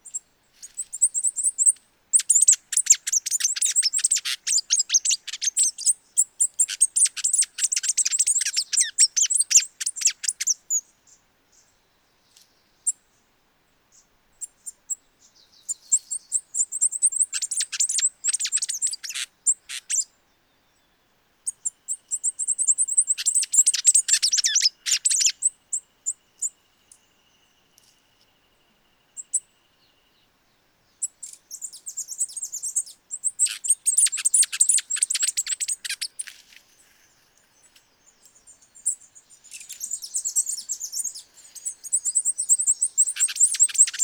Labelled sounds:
Black-headed Hemispingus (Pseudospingus verticalis)
- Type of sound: song